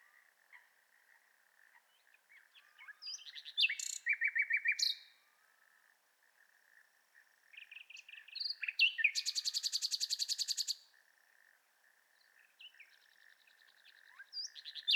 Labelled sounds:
Common Nightingale (Luscinia megarhynchos)
- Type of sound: song